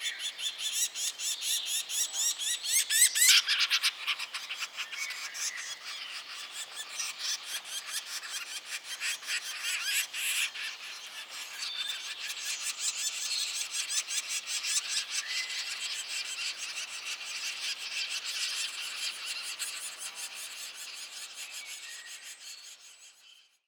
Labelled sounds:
Middle Spotted Woodpecker (Dendrocoptes medius)
- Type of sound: begging call